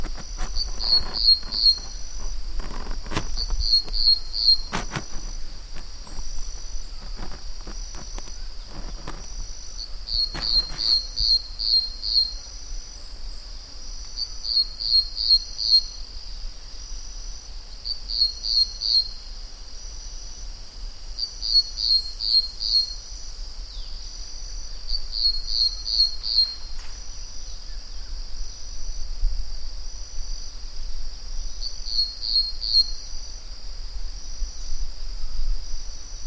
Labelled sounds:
Javan Bush Warbler (Locustella montis)
- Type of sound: song
- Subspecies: timorensis
- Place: Subo, Apui, Alor, Indonesia
- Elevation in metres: 1100
- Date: 2014-04-06 14:00
- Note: Birds on Alor may represent an undescribed subspecies, no specimen are available